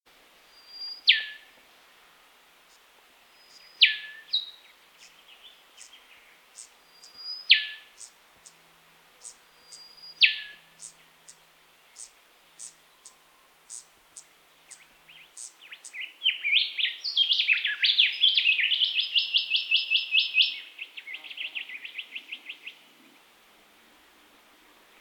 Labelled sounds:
Rufous Whistler (Pachycephala rufiventris)
- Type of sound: song
- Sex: male
- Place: Royal National Park, New South Wales, Australia
- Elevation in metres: 40
- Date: 2016-10-18 07:00
- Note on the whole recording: Typical variety of calls. I've shortened the space between a number of segments after 0:40